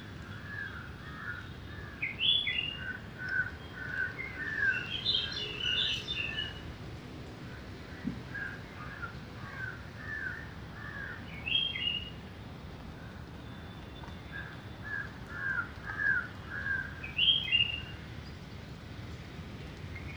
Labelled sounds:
Red-whiskered Bulbul (Pycnonotus jocosus)
- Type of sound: call